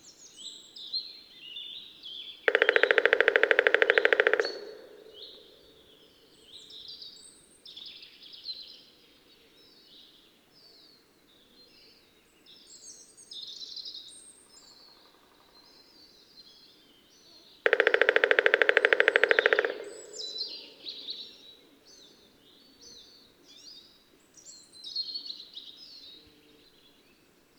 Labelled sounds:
Eurasian Three-toed Woodpecker (Picoides tridactylus)
- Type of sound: drumming